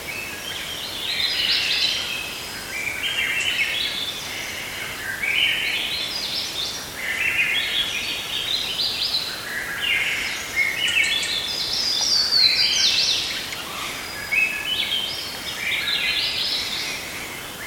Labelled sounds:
Swainson's Thrush (Catharus ustulatus)
- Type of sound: song
- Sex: male
- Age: adult
- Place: Stanton, Powell County, Kentucky, United States
- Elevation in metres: 320
- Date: 2023-05-10 06:58
- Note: Bird singing hidden from mature deciduous woodland with dense understory of rhododendron, maple and hickory